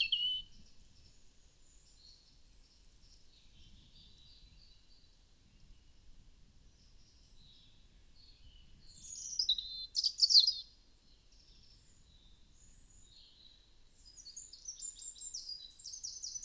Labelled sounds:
European Robin (Erithacus rubecula)
- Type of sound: song